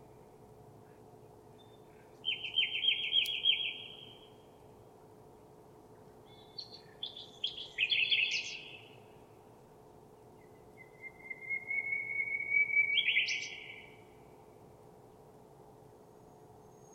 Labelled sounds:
Common Nightingale (Luscinia megarhynchos)
- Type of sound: song